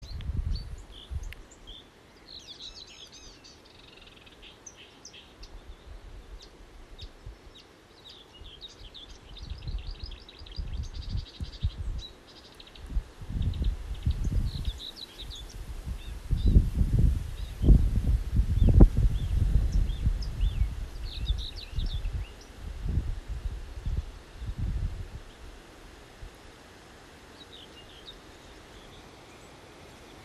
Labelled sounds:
Marsh Warbler (Acrocephalus palustris)
- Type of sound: song
- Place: Strängnäs Municipality, Södermanlands län, Sweden
- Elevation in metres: 10
- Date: 2019-07-01 06:06